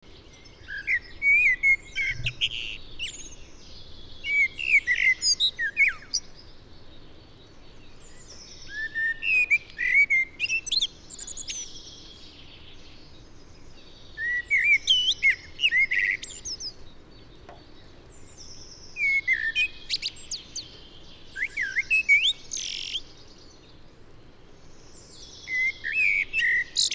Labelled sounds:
Common Blackbird (Turdus merula)
- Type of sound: song
- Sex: male
- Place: Stepantsminda, Mtskheta-Mtianeti, Georgia
- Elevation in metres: 1900
- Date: 2009-05-28 10:00